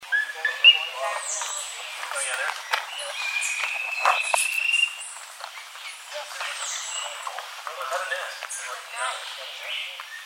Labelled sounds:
Lesser Antillean Pewee (Contopus latirostris)
- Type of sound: song?
- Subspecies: blancoi
- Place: Rio Abajo State Forest, Puerto Rico
- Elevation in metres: 350
- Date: 2010-04-05 09:15
- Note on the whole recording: Natural vocalizations of pair near nest in 'haystack hill' humid forest. Noisy tour group discussing recent NFL quarterback trades in background